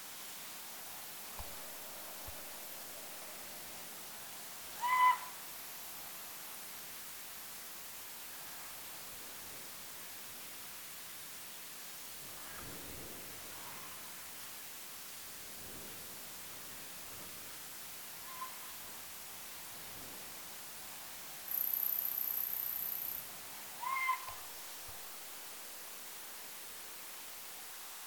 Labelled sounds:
Boreal Owl (Aegolius funereus)
- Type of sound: call